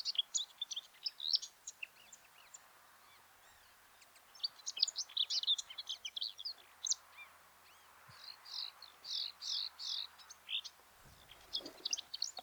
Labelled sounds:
Marsh Warbler (Acrocephalus palustris)
- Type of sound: song